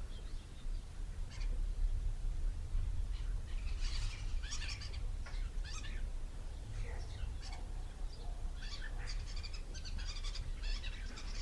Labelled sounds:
Spotless Starling (Sturnus unicolor)